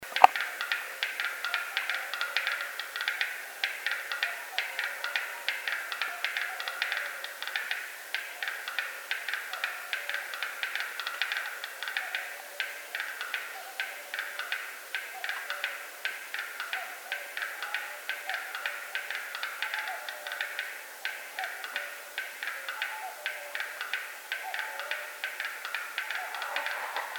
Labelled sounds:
Black-billed Capercaillie (Tetrao urogalloides)
- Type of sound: call
- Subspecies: urogalloides
- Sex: male
- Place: Mongonmorit, Tov, Mongolia
- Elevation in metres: 2000
- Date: 2018-06-08 03:55